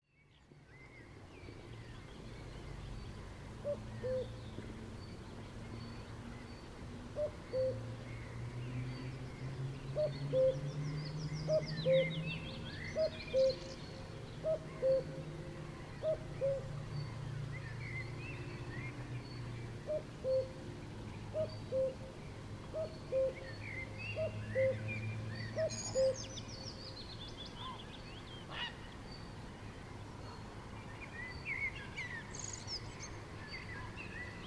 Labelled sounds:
Common Cuckoo (Cuculus canorus)
- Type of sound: song
- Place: Pumphusängen, Ågesta, Sweden
- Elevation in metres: 30
- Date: 2021-06-24 21:30